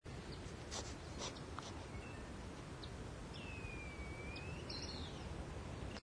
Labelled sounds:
Flammulated Flycatcher (Ramphotrigon flammulatum)
- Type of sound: song
- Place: Cihuatlán, Jalisco, Mexico
- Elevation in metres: 80
- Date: 2020-05-17 09:00